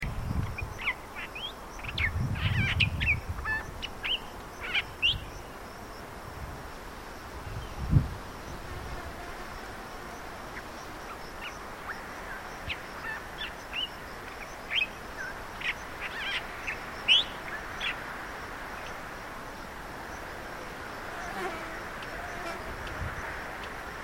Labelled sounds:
Greater Blue-eared Starling (Lamprotornis chalybaeus)
- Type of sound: song
- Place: Nyandarua, Kenya
- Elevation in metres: 2500
- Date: 2016-03-14 16:30
- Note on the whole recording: The bird was perched on an electricity pole adjacent to a farm house